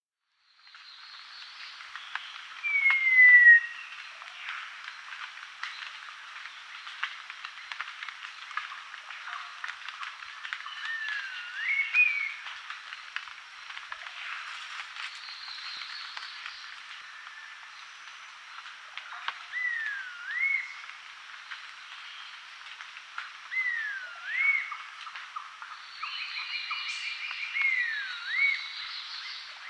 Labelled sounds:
Dusky-tailed Flatbill (Ramphotrigon fuscicauda)
- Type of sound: song
- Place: Pantiacolla Lodge, Madre de Dios, Peru
- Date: 2009-07-27 07:30
- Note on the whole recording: ID certainty 100%. (Archiv. tape 545 side A track 37 seq. A)